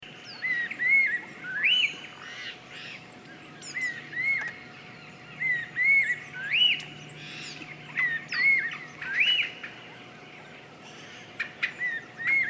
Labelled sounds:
Plain Laughingthrush (Pterorhinus davidi)
- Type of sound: song
- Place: Miaoqian Shan, Taiyuan Shi, Shanxi Sheng, China
- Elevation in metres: 1500
- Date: 2023-01-28 09:30
- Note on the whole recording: “Brian Fever FREE!”